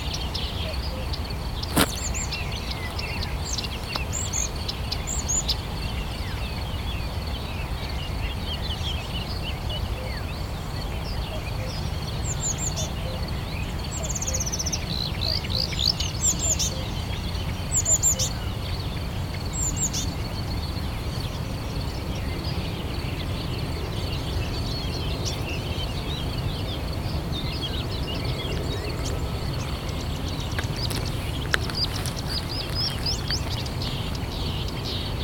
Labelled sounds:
Marsh Warbler (Acrocephalus palustris)
- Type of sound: song